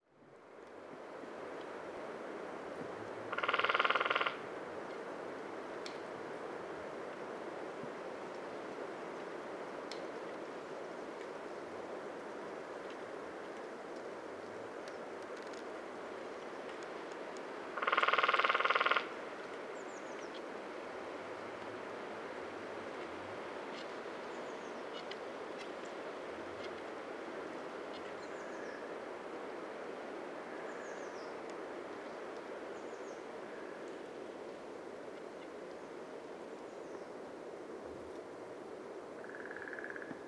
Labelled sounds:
Lesser Spotted Woodpecker (Dryobates minor)
- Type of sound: call, drumming
- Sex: male
- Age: adult
- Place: Tyresta National Park, Sweden
- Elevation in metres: 70
- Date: 2022-03-05 08:30
- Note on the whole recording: Drumming male on territory